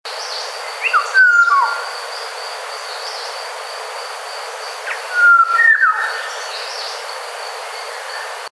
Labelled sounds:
Maroon Oriole (Oriolus traillii)
- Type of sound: call
- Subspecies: robinsoni
- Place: Ngoc Linh Nature Reserve, Đắk Glei District, Kon Tum, Vietnam
- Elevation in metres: 1900
- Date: 2023-03-11 10:00